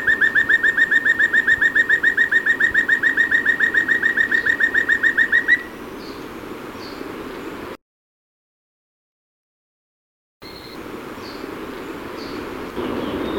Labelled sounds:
Barred Antthrush (Chamaeza mollissima)
- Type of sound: song